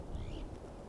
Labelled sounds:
Iberian Magpie (Cyanopica cooki)
- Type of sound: call
- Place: Corroios (near Almada), Almada, Setubal, Portugal
- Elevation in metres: 10
- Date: 2023-12-28 11:30